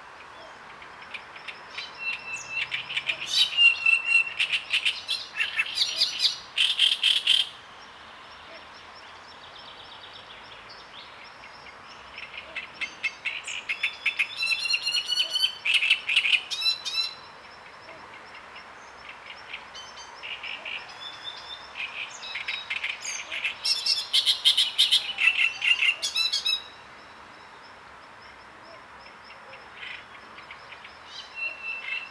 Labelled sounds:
Great Reed Warbler (Acrocephalus arundinaceus)
- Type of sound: song